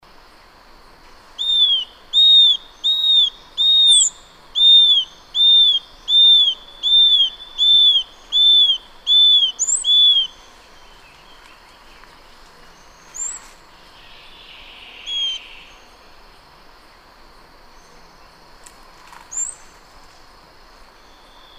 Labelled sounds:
White-eared Bronze Cuckoo (Chrysococcyx meyerii)
- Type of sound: song
- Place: Garden House, Arfak Mountains, Papua, Indonesia
- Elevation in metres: 1700
- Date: 2009-07-13 10:00